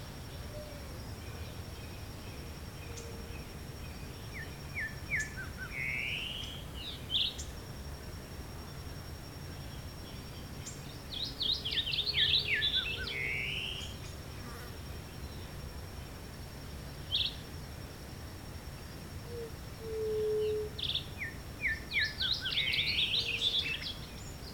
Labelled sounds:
Southern Yellowthroat (Geothlypis velata)
- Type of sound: song